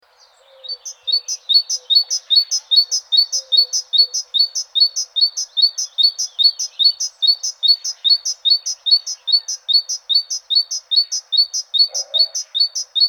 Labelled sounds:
Great Tit (Parus major)
- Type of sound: song
- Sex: male
- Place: Gmina Lipowiec Kościelny (near Mlawa), Mława County, Masovian Voivodeship, Poland
- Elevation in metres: 140
- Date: 2014-04-21 15:00